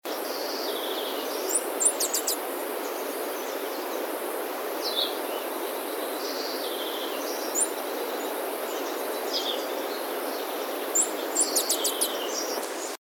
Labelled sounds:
Green-and-white Hummingbird (Elliotomyia viridicauda)
- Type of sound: call
- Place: Aguas Calientes, Cusco dept., Peru
- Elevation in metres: 2000
- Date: 1996-08-23 06:15
- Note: Natural calls from an individual feeding, then perching about 6-7m up in small tree in courtyard of Machu Picchu Pueblo Hotel